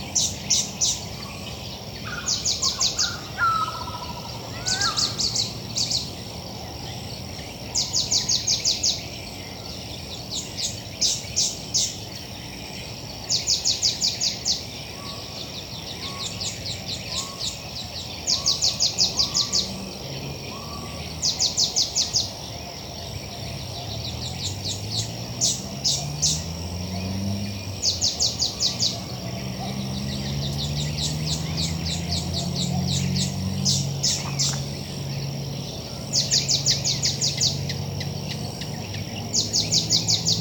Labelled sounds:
Red-headed Myzomela (Myzomela erythrocephala)